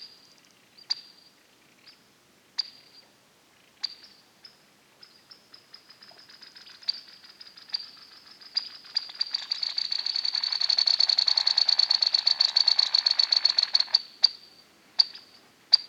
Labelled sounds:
Black-fronted Dotterel (Elseyornis melanops)
- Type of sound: call